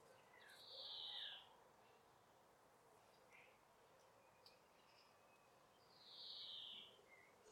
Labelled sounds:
European Greenfinch (Chloris chloris)
- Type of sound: call
- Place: Arrondissement Roeselare (near Roeselare), West-Vlaanderen, Vlaams Gewest, Belgium
- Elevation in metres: 20
- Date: 2023-03-19 16:00